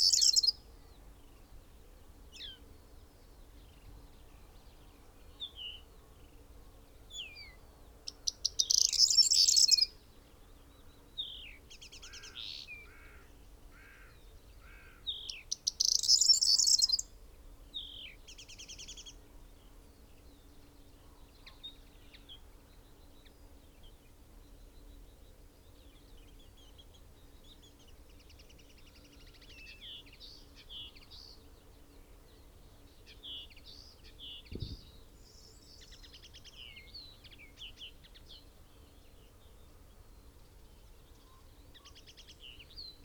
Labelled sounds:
Corn Bunting (Emberiza calandra)
- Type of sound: song